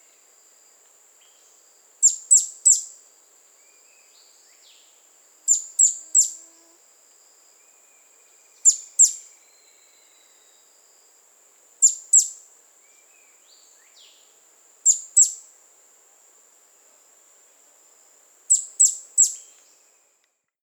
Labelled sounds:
Slender-billed Xenops (Xenops tenuirostris)
- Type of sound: song